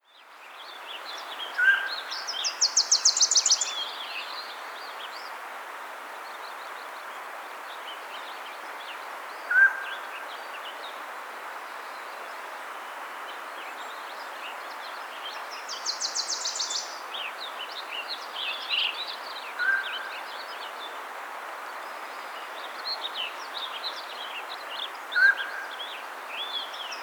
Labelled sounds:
Mountain Quail (Oreortyx pictus)
- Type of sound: call
- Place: Beartrap Meadow, Tahoe National Forest (near Calpine), Sierra, California, United States
- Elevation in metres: 2100
- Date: 2013-06-12 7:42